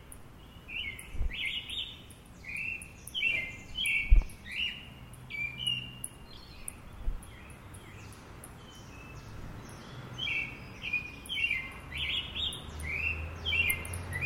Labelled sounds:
Black-billed Thrush (Turdus ignobilis)
- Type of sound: dawn song